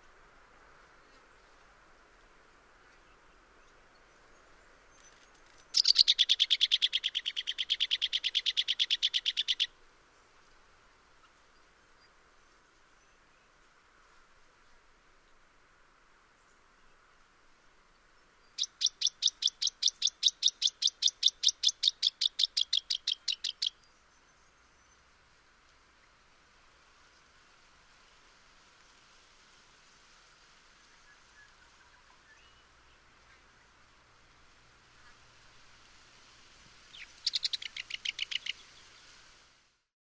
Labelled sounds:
Brown-headed Honeyeater (Melithreptus brevirostris)
- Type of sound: song